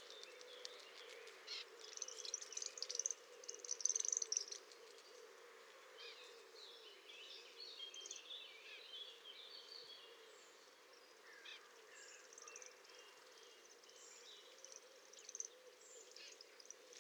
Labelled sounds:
Common Grasshopper Warbler (Locustella naevia)